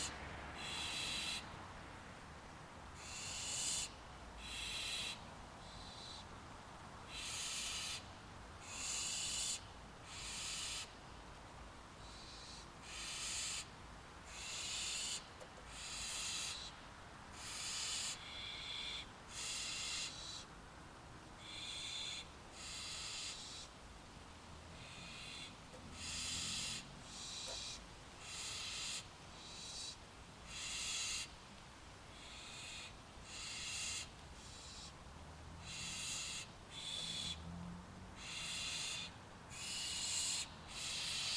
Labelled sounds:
Western Barn Owl (Tyto alba)